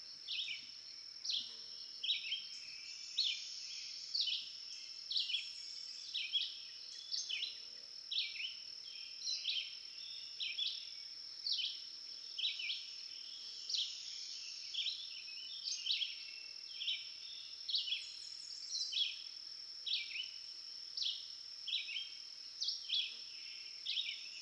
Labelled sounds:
Red-eyed Vireo (Vireo olivaceus)
- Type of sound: song
- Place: Fishing River Township (near Excelsior Springs Junction), Clay County, Missouri, United States
- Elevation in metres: 220
- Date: 2022-06-20 09:13